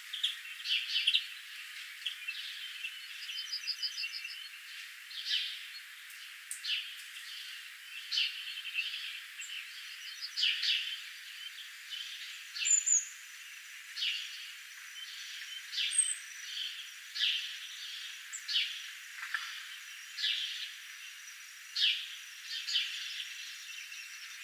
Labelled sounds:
House Sparrow (Passer domesticus)